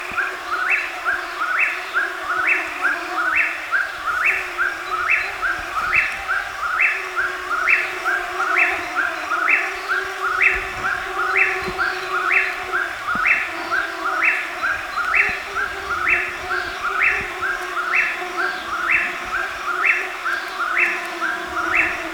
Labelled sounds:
Eastern Whip-poor-will (Antrostomus vociferus)
- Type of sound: song
- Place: Necedah Wildlife Refuge, United States
- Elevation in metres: 280
- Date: 2018-05-26 21:00
- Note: Singing from a tree top. A thick cloud of mosquitoes, in every direction, can be heard in the background